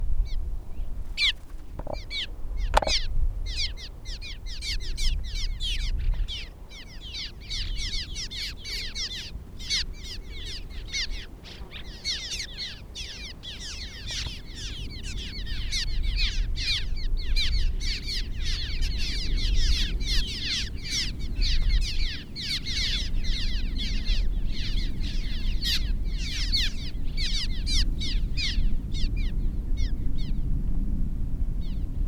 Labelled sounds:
American Cliff Swallow (Petrochelidon pyrrhonota)
- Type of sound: alarm call, call
- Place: Peridot, Gila County, Arizona, United States
- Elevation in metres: 750
- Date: 2022-05-14 12:00